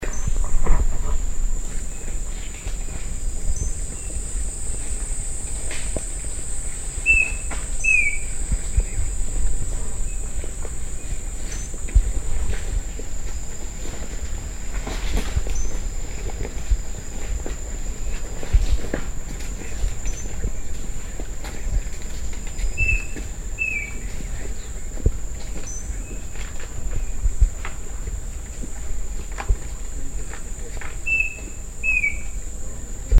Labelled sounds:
Chestnut-backed Antbird (Poliocrania exsul)
- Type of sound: song
- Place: Bahía Solano, Choco, Colombia
- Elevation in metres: 20
- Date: 2012-11-22 08:30